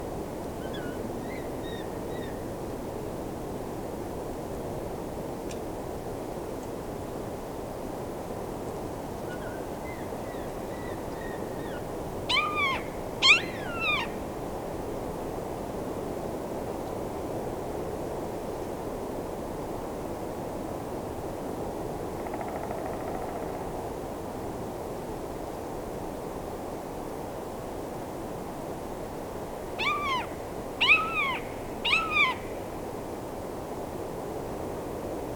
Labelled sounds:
Siberian Jay (Perisoreus infaustus)
- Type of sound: call, song, subsong
- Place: Lavskrikeleden, Fulufjällets nationalpark, Älvdalen, Dalarna, Sweden
- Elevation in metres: 750
- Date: 2021-03-09 08:46